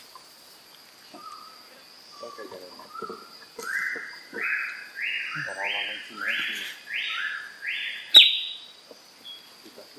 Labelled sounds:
Screaming Piha (Lipaugus vociferans)
- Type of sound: call
- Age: adult
- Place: Sinop, Mato Grosso, Estrada Clotilde, Brazil
- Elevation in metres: 380
- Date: 2022-09-20 17:28
- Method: in the hand